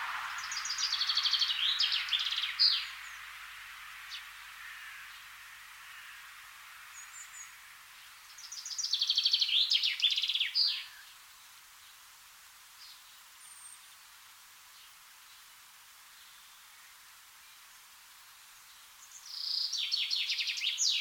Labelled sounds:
Common Chaffinch (Fringilla coelebs)
- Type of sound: song